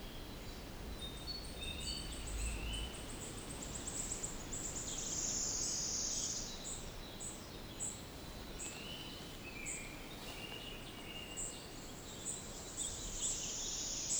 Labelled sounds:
Red-breasted Flycatcher (Ficedula parva)
- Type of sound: song